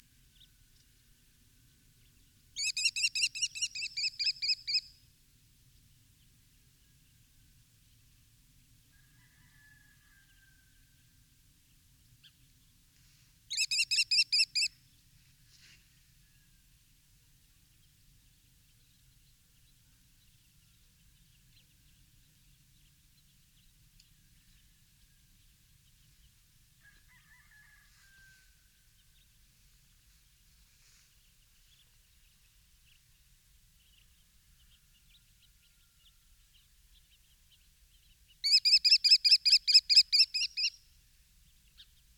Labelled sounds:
American Kestrel (Falco sparverius)
- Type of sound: call
- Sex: male
- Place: Toluca de Lerdo, Toluca, Estado de México, Mexico
- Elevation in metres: 2700
- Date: 2020-10-29 08:00